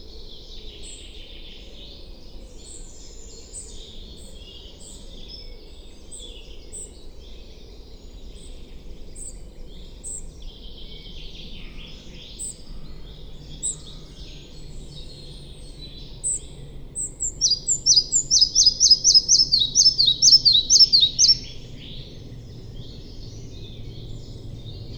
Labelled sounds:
Red-breasted Flycatcher (Ficedula parva)
- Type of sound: song